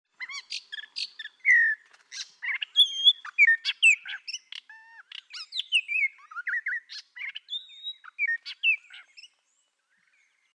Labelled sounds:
Spotted Palm Thrush (Cichladusa guttata)
- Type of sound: song
- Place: Negele - Yabello road, Ethiopia
- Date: 2015-12-14 15:30